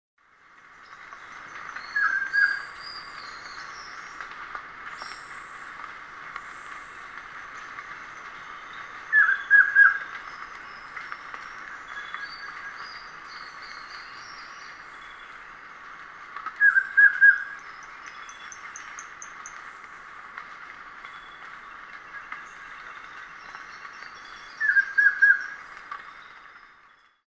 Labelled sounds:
Collared Trogon (Trogon collaris)
- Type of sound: song
- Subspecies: virginalis
- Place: Esmeraldas: El Cristal Alto, Río Pachamama valley, Ecuador
- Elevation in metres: 1250
- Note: Moore et al. 2013: Bird Sounds of Ecuador DVD In response to a vocalizing neighbor